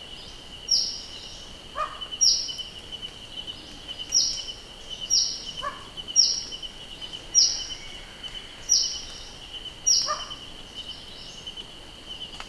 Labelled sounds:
Streaked Bowerbird (Amblyornis subalaris)
- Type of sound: imitation